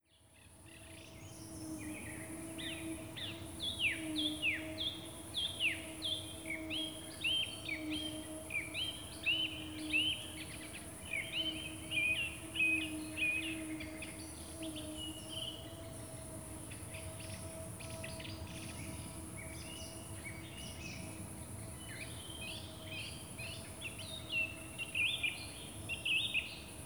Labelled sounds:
Song Thrush (Turdus philomelos)
- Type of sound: call, song
- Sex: male
- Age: adult
- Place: Naturpark Stromberg-Heuchelberg, Baden-Württemberg, Germany
- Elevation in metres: 300
- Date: 2023-06-24 21:31
- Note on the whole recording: Extract of WAV-version of XC831666. Volume +10 dB